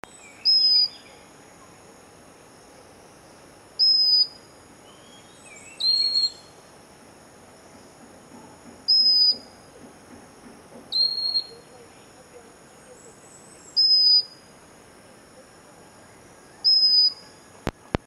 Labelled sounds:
Pygmy Cupwing (Pnoepyga pusilla)
- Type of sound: song
- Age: adult
- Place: Fraser's Hill (Valley) @ Pahang, Malaysia
- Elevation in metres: 1200
- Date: 2019-03-22 09:30